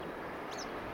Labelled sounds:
Western Yellow Wagtail (Motacilla flava)
- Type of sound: flight call
- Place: Coole, Marne, Grand Est, France
- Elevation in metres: 160
- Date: 2019-11-04 09:00